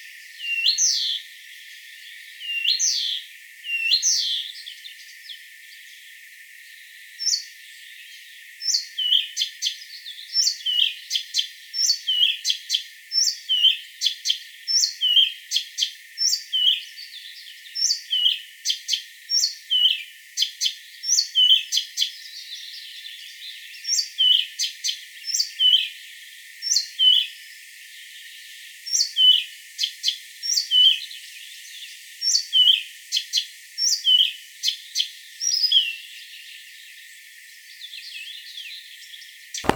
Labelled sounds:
Blyth's Reed Warbler (Acrocephalus dumetorum)
- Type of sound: song